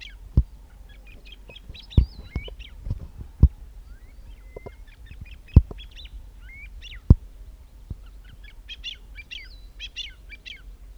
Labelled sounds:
Grey-winged Francolin (Scleroptila afra)
- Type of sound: call
- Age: adult
- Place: Boskloof, Paul Roux, Free State, South Africa
- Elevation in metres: 1700
- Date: 2023-04-21 07:00